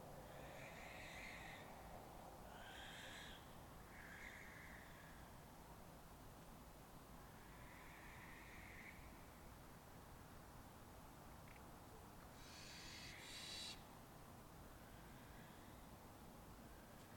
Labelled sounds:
Western Barn Owl (Tyto alba)